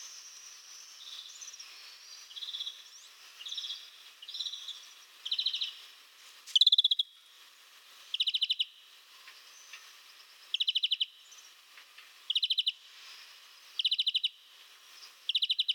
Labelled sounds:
European Greenfinch (Chloris chloris)
- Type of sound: call
- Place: Plaça Vila VNG - Catalunya, Spain
- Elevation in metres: 20
- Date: 2022-04-29 08:10